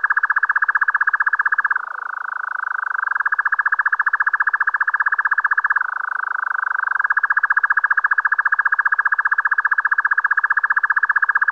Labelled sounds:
Square-tailed Nightjar (Caprimulgus fossii)
- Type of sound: song